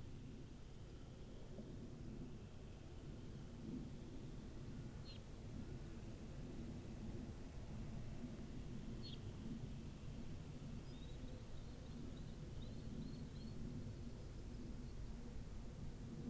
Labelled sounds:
Common Kestrel (Falco tinnunculus)
- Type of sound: call